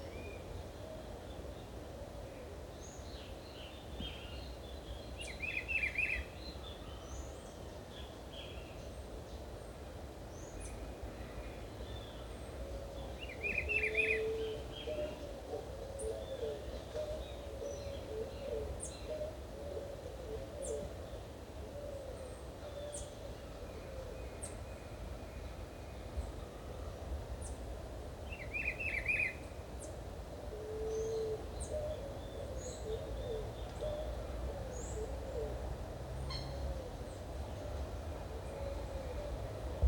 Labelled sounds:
Rufous-browed Peppershrike (Cyclarhis gujanensis)
- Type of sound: song